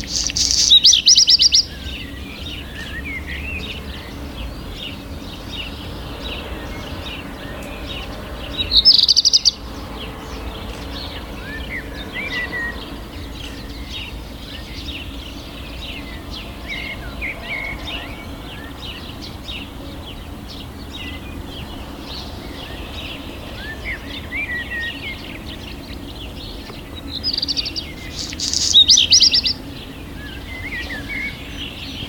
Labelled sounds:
Common Redstart (Phoenicurus phoenicurus)